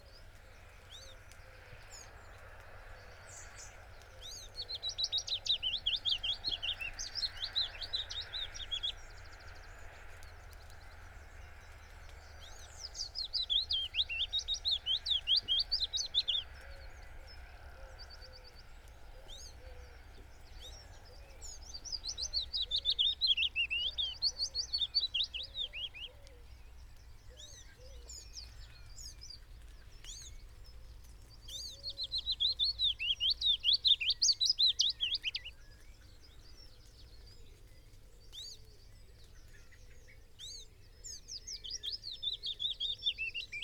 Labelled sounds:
Willow Warbler (Phylloscopus trochilus)